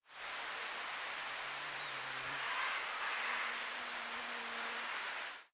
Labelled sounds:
Rufous-breasted Piculet (Picumnus rufiventris)
- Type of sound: ID certainty 100%. (Archiv. tape 543 side A track 178 seq. A)